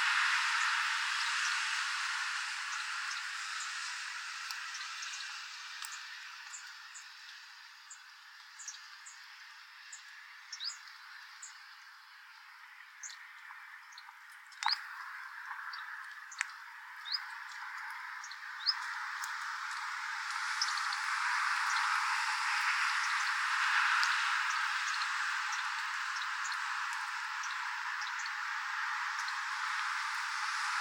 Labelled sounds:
Yellowhammer (Emberiza citrinella)